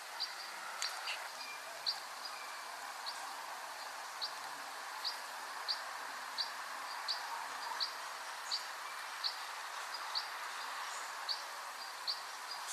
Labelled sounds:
European Pied Flycatcher (Ficedula hypoleuca)
- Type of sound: call